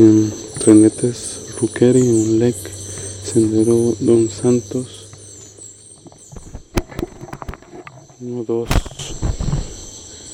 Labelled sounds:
Band-tailed Barbthroat (Threnetes ruckeri)
- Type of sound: song